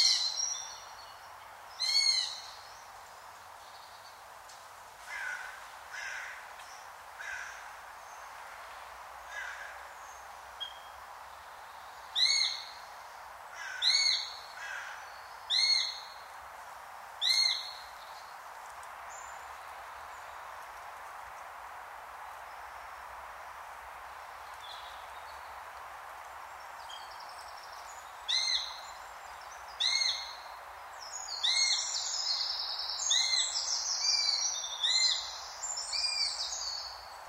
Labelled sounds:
Eurasian Sparrowhawk (Accipiter nisus)
- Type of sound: Calls of fledgelings